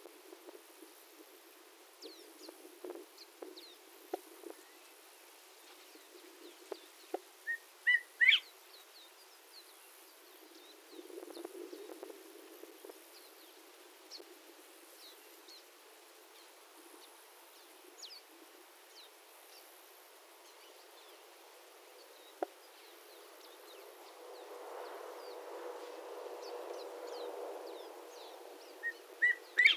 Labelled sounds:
Crested Bobwhite (Colinus cristatus)
- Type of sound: song